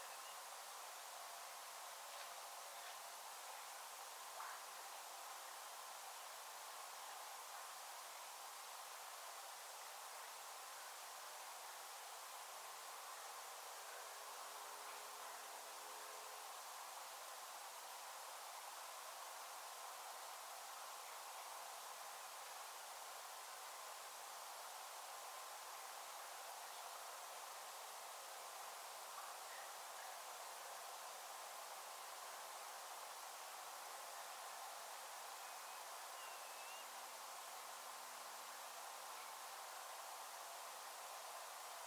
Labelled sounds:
Grey Plover (Pluvialis squatarola)
- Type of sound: nocturnal flight call